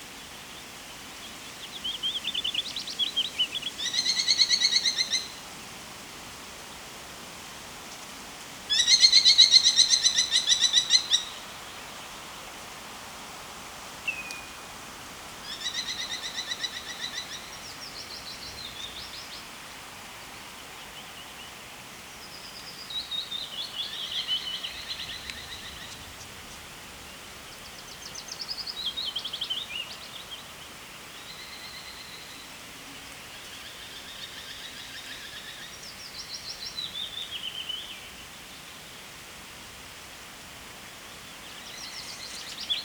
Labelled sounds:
Merlin (Falco columbarius)
- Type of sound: alarm call